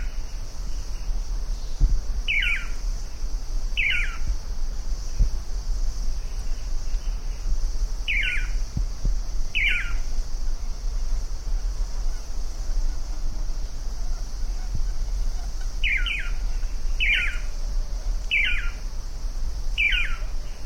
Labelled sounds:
Yungas Manakin (Chiroxiphia boliviana)
- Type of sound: call